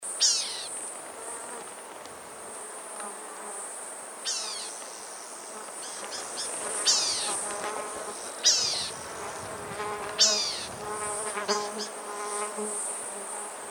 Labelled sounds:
Blue-grey Gnatcatcher (Polioptila caerulea)
- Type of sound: call, song
- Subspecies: obscura
- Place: Los Manzanos, Sierra San Pedro Martir, Baja California, Mexico
- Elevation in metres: 1300
- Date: 2001-06-14 15:00